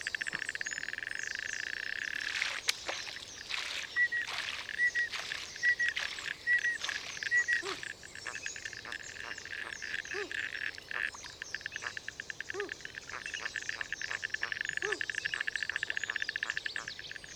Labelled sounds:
White-headed Duck (Oxyura leucocephala)
- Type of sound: song
- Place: Kénitra, Kénitra, Rabat-Salé-Kénitra, Morocco
- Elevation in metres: 20
- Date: 2019-03-17 07:30